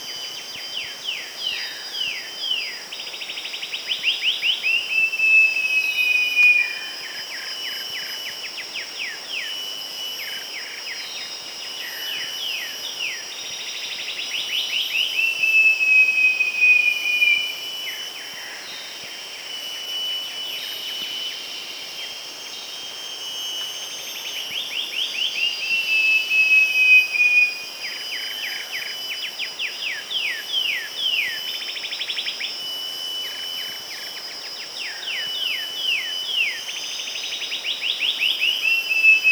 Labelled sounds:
Short-tailed Babbler (Pellorneum malaccense)
- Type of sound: duet, song
- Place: Peninsular Malaysia (near Simpang Pertang), Negeri Sembilan, Malaysia
- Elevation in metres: 110
- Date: 1984-08-07 09:40
- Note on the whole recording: Duet of two birds close to ground. In muddy patch of secondary forest, along stream with rattans